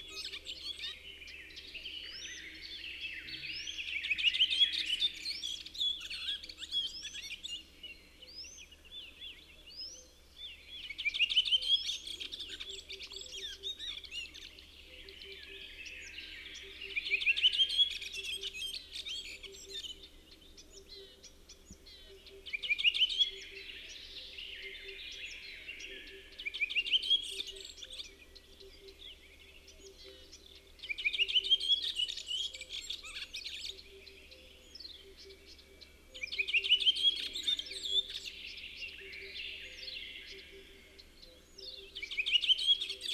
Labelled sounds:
Redwing (Turdus iliacus)
- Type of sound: song